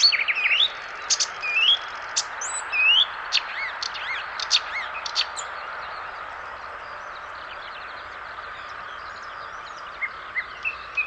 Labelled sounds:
Marsh Warbler (Acrocephalus palustris)
- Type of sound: song